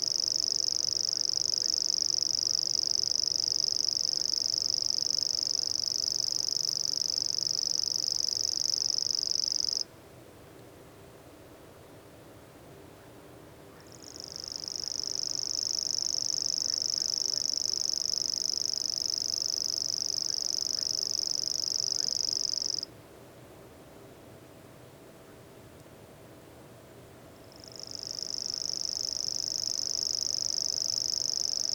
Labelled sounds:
Common Grasshopper Warbler (Locustella naevia)
- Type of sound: song